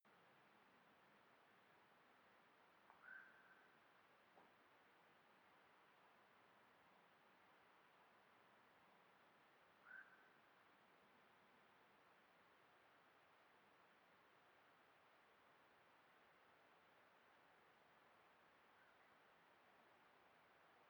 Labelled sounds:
Black-crowned Night Heron (Nycticorax nycticorax)
- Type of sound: flight call
- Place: Arnhem, Arnhem, Gelderland, Netherlands
- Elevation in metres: 10
- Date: 2016-07-20 04:28